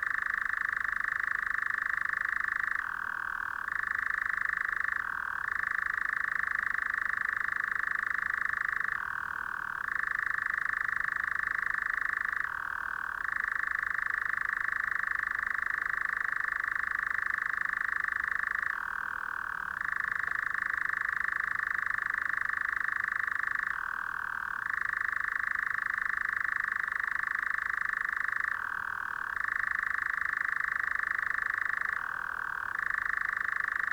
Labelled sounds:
European Nightjar (Caprimulgus europaeus)